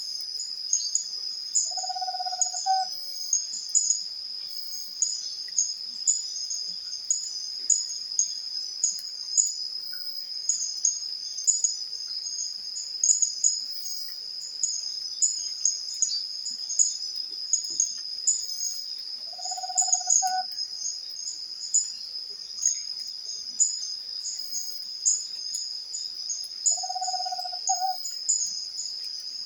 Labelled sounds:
Tropical Screech Owl (Megascops choliba)
- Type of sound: song
- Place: El Valle de Antón, Coclé Province, Panama
- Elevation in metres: 600
- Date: 2022-07-12 18:52